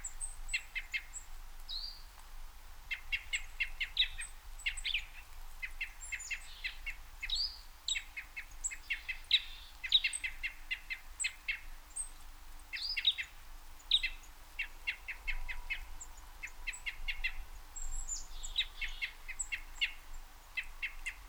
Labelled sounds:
Red Crossbill (Loxia curvirostra)